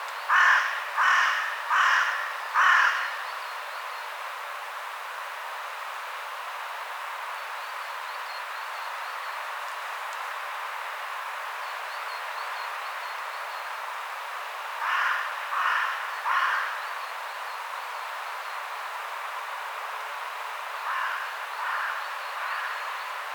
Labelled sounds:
Carrion Crow (Corvus corone)
- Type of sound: call
- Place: Baikal Ringing Station, Tankhoy, Irkutsk, Russian Federation
- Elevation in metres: 440
- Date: 2018-05-24 17:20